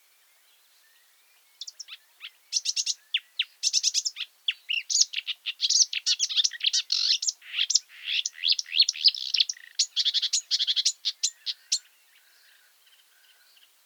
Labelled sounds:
Marsh Warbler (Acrocephalus palustris)
- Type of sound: song